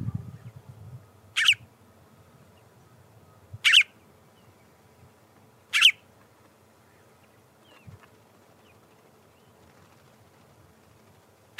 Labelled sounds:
Yellow-rumped Marshbird (Pseudoleistes guirahuro)
- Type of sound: call